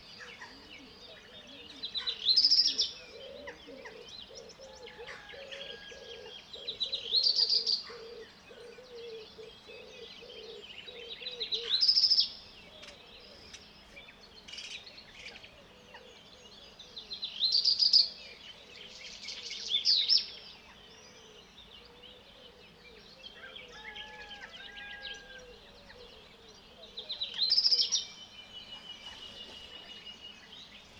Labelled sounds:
Black Redstart (Phoenicurus ochruros)
- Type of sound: song